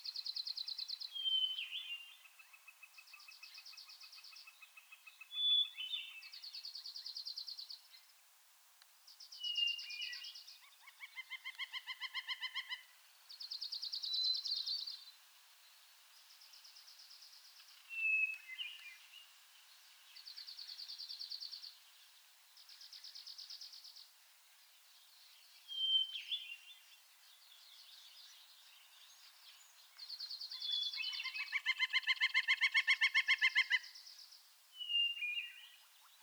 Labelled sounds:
Hermit Thrush (Catharus guttatus)
- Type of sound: song